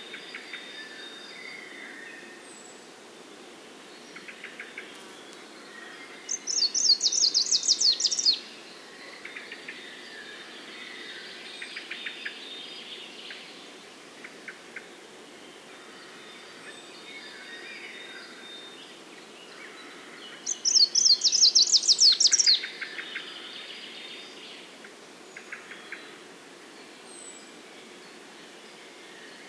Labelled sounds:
Greenish Warbler (Phylloscopus trochiloides)
- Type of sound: song